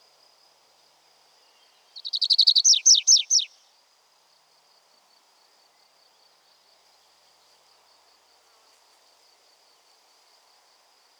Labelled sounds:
Tree Pipit (Anthus trivialis)
- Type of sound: song